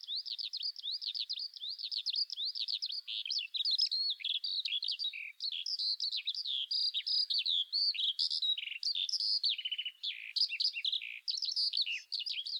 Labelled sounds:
Eurasian Skylark (Alauda arvensis)
- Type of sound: song